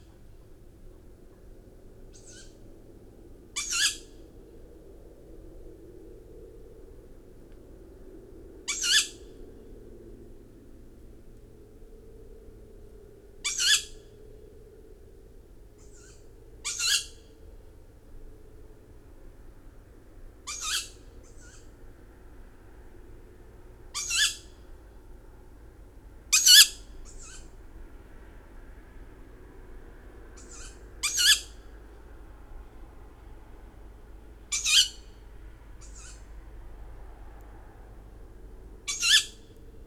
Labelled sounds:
Tawny Owl (Strix aluco)
- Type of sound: call